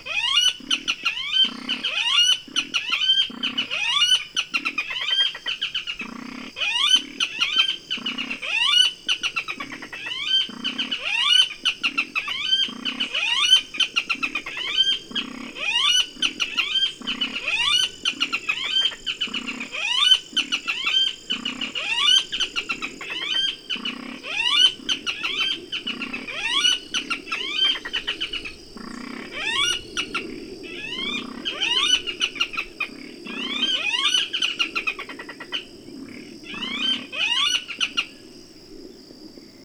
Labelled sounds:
Blackish Rail (Pardirallus nigricans)
- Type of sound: canto